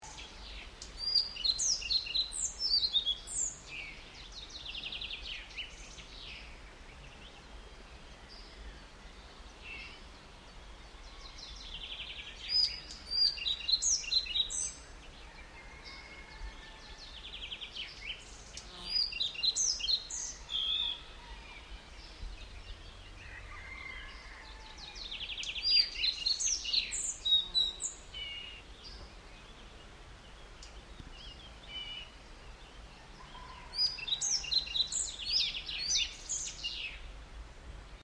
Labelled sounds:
Collared Flycatcher (Ficedula albicollis)
- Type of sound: song
- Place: Miedzygorze, Silesia, Poland
- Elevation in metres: 600
- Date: 2008-05-31 11:37
- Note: Singing male near a nest box